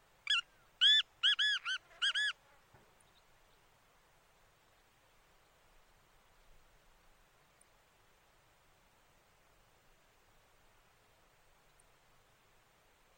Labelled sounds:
Black Francolin (Francolinus francolinus)